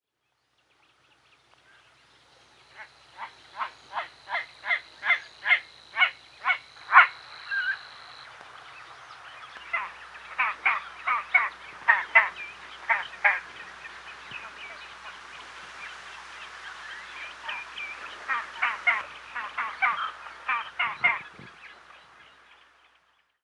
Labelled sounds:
Great Crested Grebe (Podiceps cristatus)
- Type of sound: alarm call
- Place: Kampen, Kampen, Overijssel, Netherlands
- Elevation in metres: 0
- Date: 2019-07-16 09:06